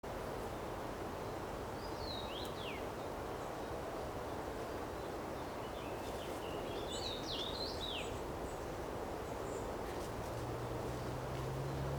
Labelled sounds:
Common Rosefinch (Carpodacus erythrinus)
- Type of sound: song
- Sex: male
- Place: Cheboksary, Gorod Cheboksary, Chuvashia Republic, Russian Federation
- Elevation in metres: 200
- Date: 2023-06-29 09:30